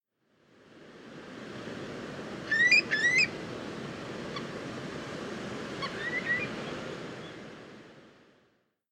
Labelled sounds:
Eurasian Curlew (Numenius arquata)
- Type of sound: flight call
- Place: Cobh, Cork, County Cork, Ireland
- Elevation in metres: 0
- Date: 2020-12-29 07:00